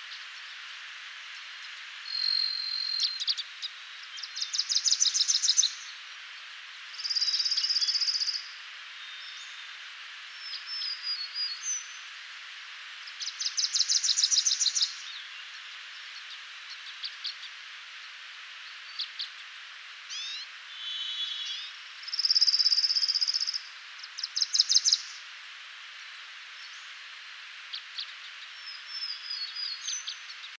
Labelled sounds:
Red Crossbill (Loxia curvirostra)
- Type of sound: call